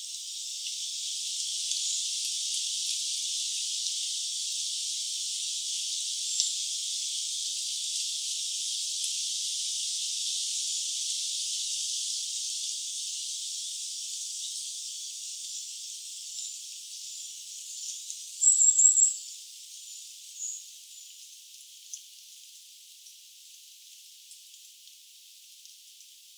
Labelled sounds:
Goldcrest (Regulus regulus)
- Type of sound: call